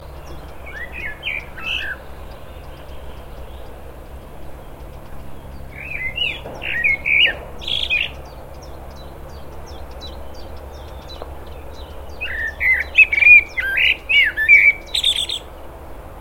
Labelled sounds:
Common Blackbird (Turdus merula)
- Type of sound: song
- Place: Oostduinen, Meijendel, Den Haag, Netherlands
- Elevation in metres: 0
- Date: 2011-04-25 15:20